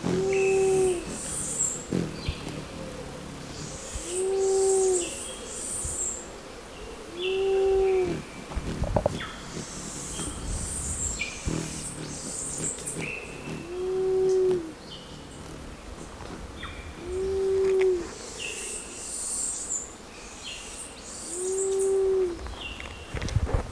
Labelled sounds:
Key West Quail-Dove (Geotrygon chrysia)
- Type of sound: song